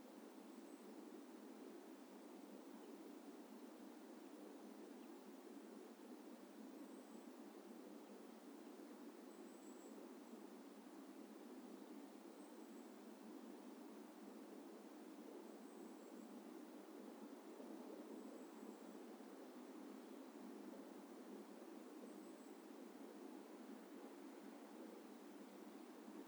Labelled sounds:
Goldcrest (Regulus regulus)
- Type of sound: call